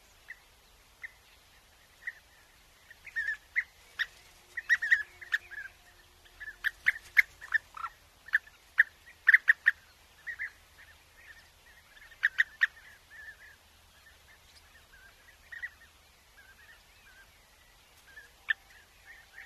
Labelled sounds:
European Bee-eater (Merops apiaster)